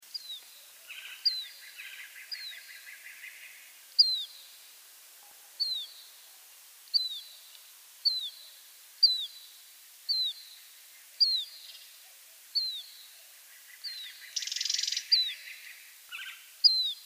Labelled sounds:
Black Phoebe (Sayornis nigricans)
- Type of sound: song
- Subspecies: semiater
- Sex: male
- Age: adult
- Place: San Ignacio Oasis, Mulegé Municipality, Baja California Sur, Mexico
- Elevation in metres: 100
- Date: 2021-04-23 07:13
- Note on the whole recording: perched bird giving 'song-calls', a song phrase in a steady pattern; f.k.a. S. n. brunnescens